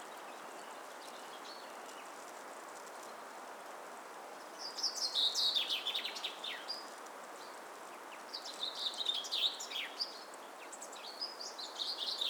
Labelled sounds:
Common Chaffinch (Fringilla coelebs)
- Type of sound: song